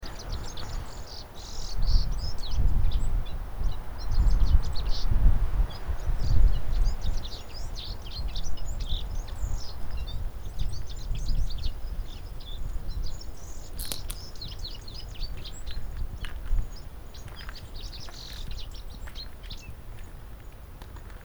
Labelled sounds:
Citril Finch (Carduelis citrinella)
- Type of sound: call, song
- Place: Margone, Provincia di Trento, Trentino-Alto Adige, Italy
- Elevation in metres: 950
- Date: 2019-01-18 11:10
- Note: A flock of more than one hundred birds over a spruce tree